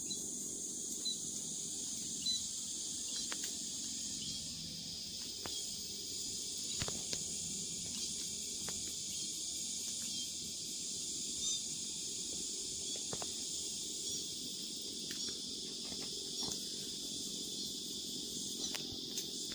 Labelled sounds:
Glossy Black Cockatoo (Calyptorhynchus lathami)
- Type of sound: begging call